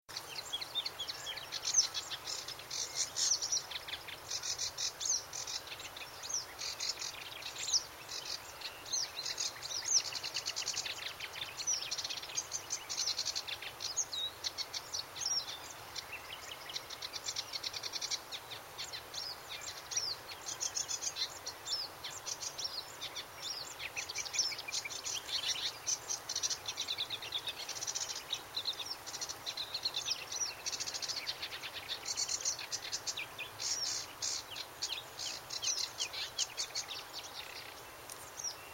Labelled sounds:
Sedge Warbler (Acrocephalus schoenobaenus)
- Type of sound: song
- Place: La Teste-de-Buch, Gironde, Aquitaine, France
- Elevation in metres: 0
- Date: 2013-04-13 15:00